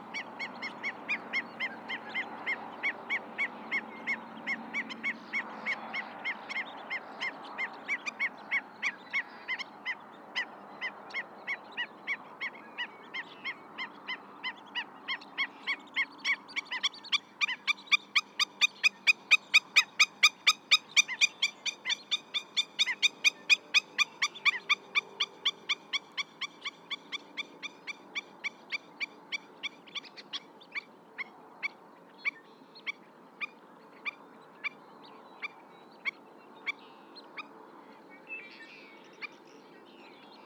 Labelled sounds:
Black-necked Stilt (Himantopus mexicanus)
- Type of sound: call